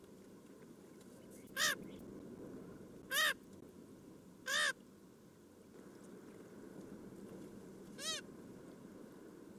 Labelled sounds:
Slender-billed Gull (Chroicocephalus genei)
- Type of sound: call
- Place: Saintes-Maries-de-la-Mer, Bouches-du-Rhône, Provence-Alpes-Côte d'Azur, France
- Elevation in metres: 0
- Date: 2021-05-20 14:30